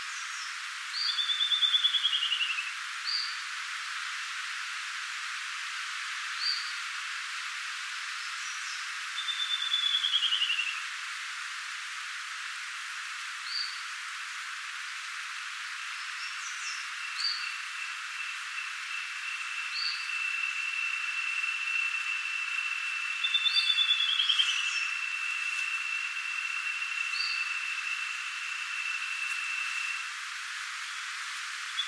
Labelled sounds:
Rufous-backed Antvireo (Dysithamnus xanthopterus)
- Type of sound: song
- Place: Serra dos Orgaos National Park. Teresopolis, Brazil
- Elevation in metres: 1400
- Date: 2015-09-15 13:00